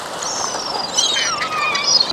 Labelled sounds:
Caspian Gull (Larus cachinnans)
- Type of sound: call, second civil year bird
- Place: Boulogne-sur-Mer, Pas-de-Calais, Nord-Pas-de-Calais Picardie, France
- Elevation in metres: 10
- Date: 2018-04-07 07:30